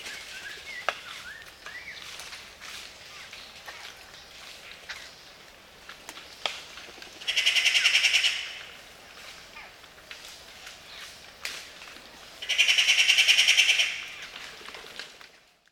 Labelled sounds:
Rufous Treepie (Dendrocitta vagabunda)
- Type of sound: call